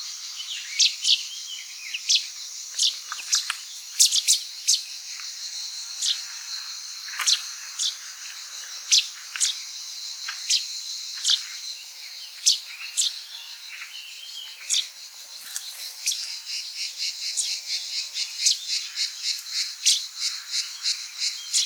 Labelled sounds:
Common Chaffinch (Fringilla coelebs)